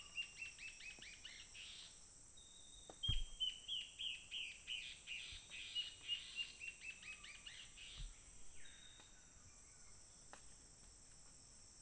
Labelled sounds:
Peruvian Warbling Antbird (Hypocnemis peruviana)
- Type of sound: song